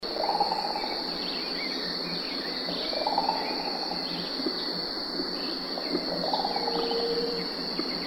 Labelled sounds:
Green Ibis (Mesembrinibis cayennensis)
- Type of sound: call
- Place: Parque Anhanguera, São Paulo - SP, Brazil
- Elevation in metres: 800
- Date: 2010-01-01 14:30